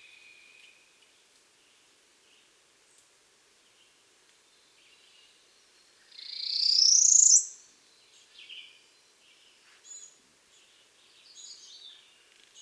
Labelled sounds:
Northern Parula (Setophaga americana)
- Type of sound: song